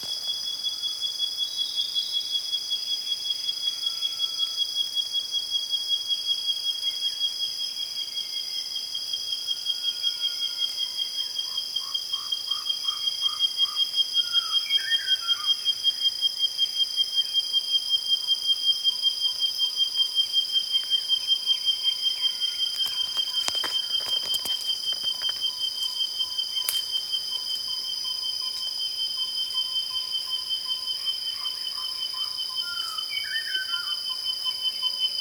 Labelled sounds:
Olive-green Camaroptera (Camaroptera chloronota)
- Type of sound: song
- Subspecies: toroensis
- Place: Pump House Trail, Kakamega Forest Station, Kakamega Forest, Kakamega County, Kenya
- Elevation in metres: 1600
- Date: 2024-02-17 16:00
- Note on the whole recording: Bird singing low down in rain forest. Recording amplified and high pass filter applied using Audacity